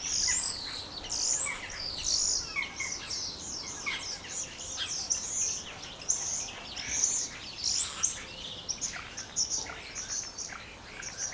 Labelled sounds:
Common Starling (Sturnus vulgaris)